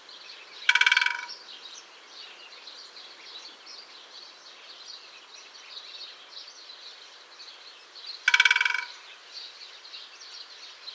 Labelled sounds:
Great Spotted Woodpecker (Dendrocopos major)
- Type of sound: drumming